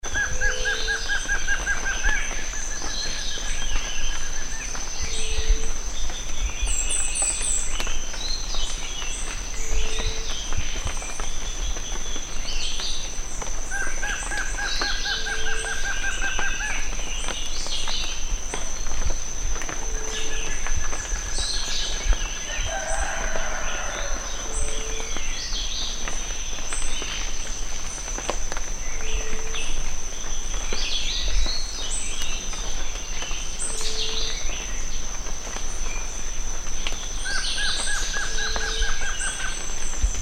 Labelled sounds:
Black-crowned Antshrike (Thamnophilus atrinucha)
- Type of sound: call
- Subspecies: atrinucha
- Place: Rio Silanche, Pedro Vicente Maldonado, Pichincha, Ecuador
- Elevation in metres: 986
- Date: 2008-07-27 06:45
- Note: two birds after playback